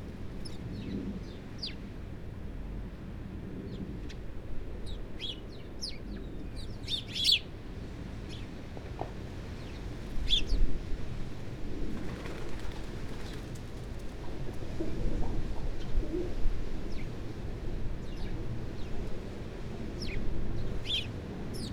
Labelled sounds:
House Sparrow (Passer domesticus)
- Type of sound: call